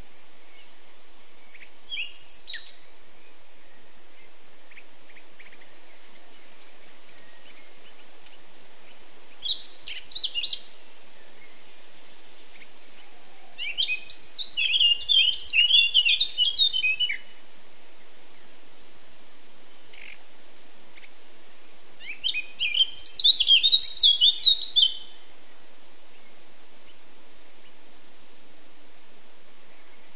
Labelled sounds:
Eurasian Blackcap (Sylvia atricapilla)
- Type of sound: song